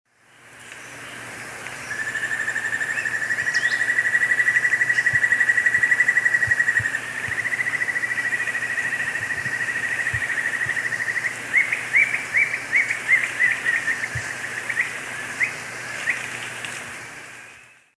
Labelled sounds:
White-necked Puffbird (Notharchus hyperrhynchus)
- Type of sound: duet, song
- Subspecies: hyperrhynchus
- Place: Pauya camp 2, Loreto, Peru
- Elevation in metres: 460